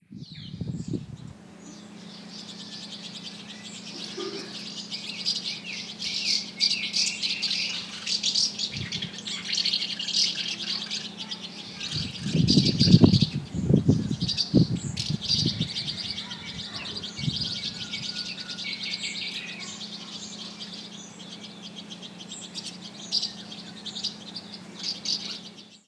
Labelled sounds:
Common House Martin (Delichon urbicum)
- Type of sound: call
- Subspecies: meridionale
- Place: Chimgon, Bustonlik tumani, Toshkent Viloyati, Uzbekistan
- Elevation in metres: 1400
- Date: 2015-05-20 10:30